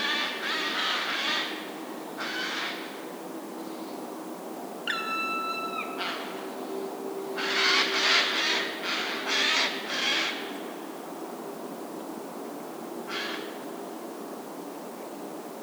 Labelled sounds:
Eurasian Jay (Garrulus glandarius)
- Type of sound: alarm call